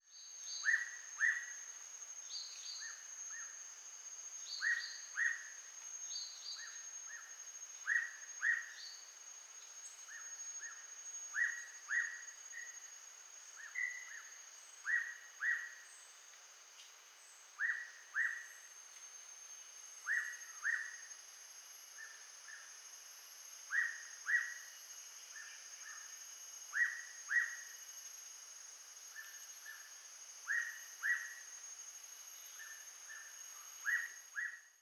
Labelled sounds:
Hooded Pitta (Pitta sordida)
- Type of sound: song
- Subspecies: cucullata
- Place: San Kala Khiri national park, Thailand
- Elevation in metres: 100
- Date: 2023-05-21 11:30